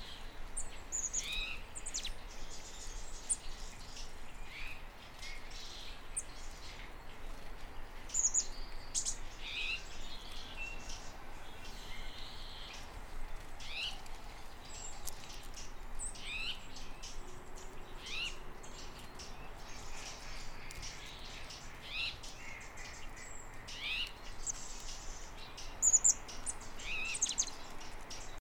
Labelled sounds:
Chestnut-backed Chickadee (Poecile rufescens)
- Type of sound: call